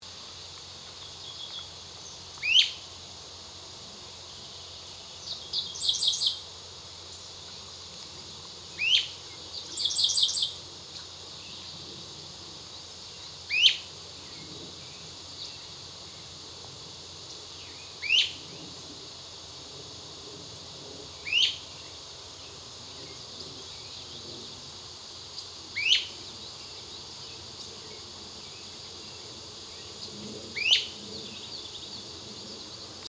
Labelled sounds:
Great Crested Flycatcher (Myiarchus crinitus)
- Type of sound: call
- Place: Tama (near Burlington), Des Moines, Iowa, United States
- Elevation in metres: 220
- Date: 2022-07-22 09:30
- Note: About 10m away in deciduous woodland